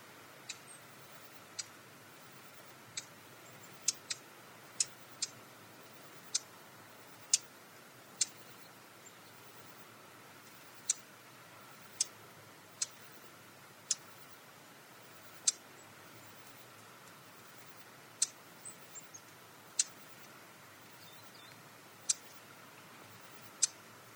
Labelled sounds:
Lesser Whitethroat (Curruca curruca)
- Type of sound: call